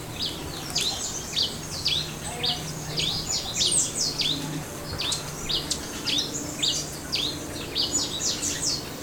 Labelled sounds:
Grey Pileated Finch (Coryphospingus pileatus)
- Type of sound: song
- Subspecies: rostratus
- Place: Anapoima, Cundinamarca, Colombia
- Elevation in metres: 700
- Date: 2019-04-06 09:14
- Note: Recording amplified, open area in Tropical dry Forest remanent